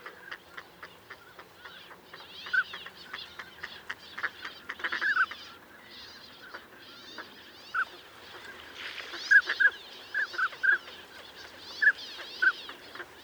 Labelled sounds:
Northern Pintail (Anas acuta)
- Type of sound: call